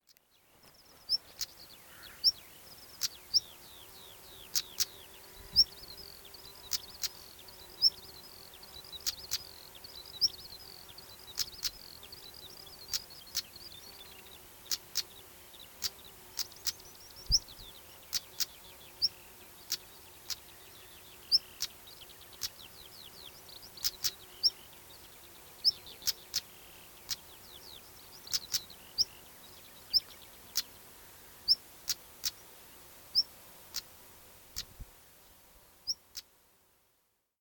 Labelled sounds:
European Stonechat (Saxicola rubicola)
- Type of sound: alarm call
- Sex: male
- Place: Isle of Wight, Isle of Wight, England, United Kingdom
- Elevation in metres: 90
- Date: 2020-05-20 10:33